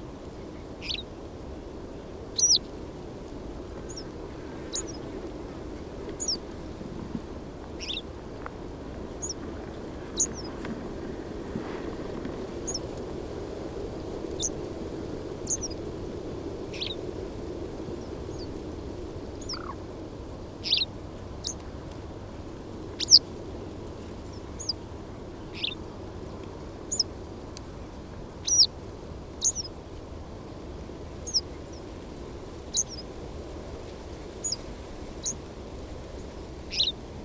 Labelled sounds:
Western Yellow Wagtail (Motacilla flava)